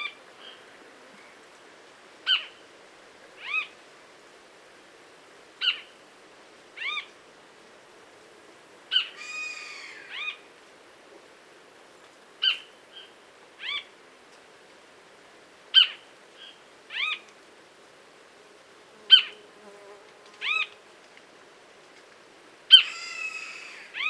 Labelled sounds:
Plain-crowned Spinetail (Synallaxis gujanensis)
- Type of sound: song